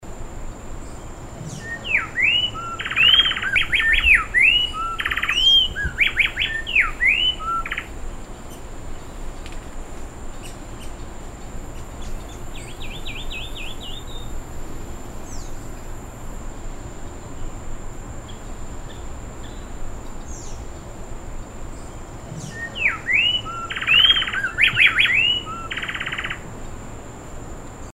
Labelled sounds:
Black-throated Wren (Pheugopedius atrogularis)
- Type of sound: song
- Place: Costa Rica La Tirimbina Lodge, Costa Rica
- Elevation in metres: 150
- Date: 2012-07-11